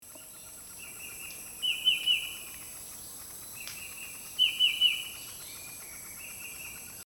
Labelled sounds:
Green Shrike-Vireo (Vireolanius pulchellus)
- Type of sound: call
- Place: Pipeline road - begin, Panama
- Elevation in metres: 70
- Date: 2013-04-24 09:00
- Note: bird calling from a one side of the road and the other bird response almost at the same time